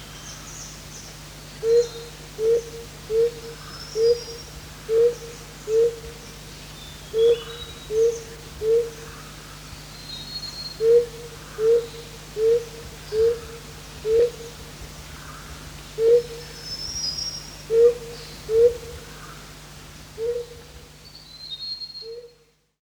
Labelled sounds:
Bare-headed Laughingthrush (Melanocichla calva)
- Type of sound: song